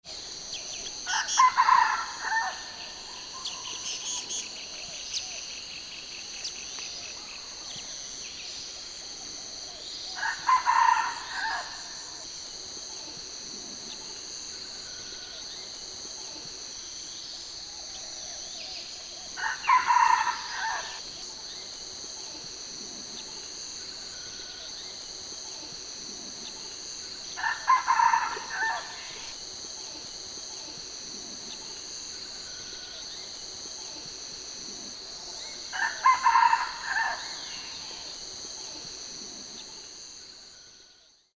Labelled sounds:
Red Junglefowl (Gallus gallus)
- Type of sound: song
- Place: Tmat Boey, Preah Vihear Province, Cambodia
- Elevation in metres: 70
- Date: 2012-12-29 06:16